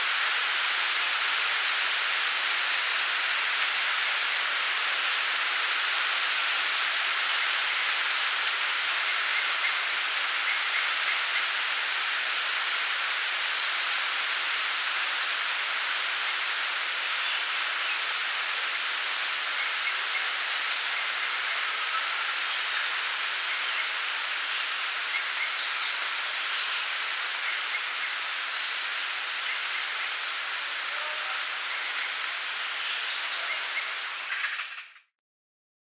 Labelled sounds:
Venezuelan Flycatcher (Myiarchus venezuelensis)
- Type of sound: call